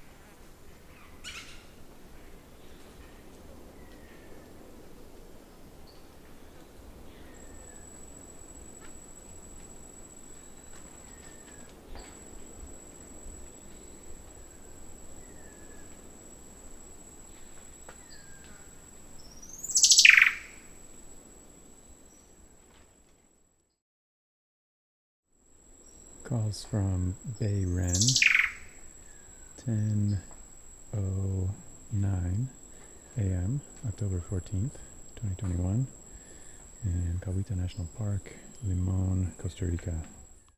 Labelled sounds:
Bay Wren (Cantorchilus nigricapillus)
- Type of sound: song